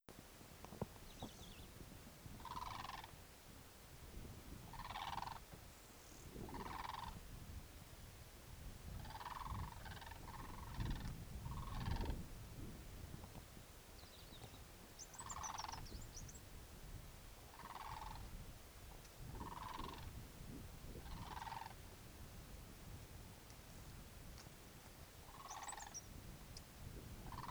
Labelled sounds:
Blue Crane (Grus paradisea)
- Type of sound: call
- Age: adult
- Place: Kolksfontein, Jagersfontein, Free State, South Africa
- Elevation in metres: 1500
- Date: 2023-12-20 08:00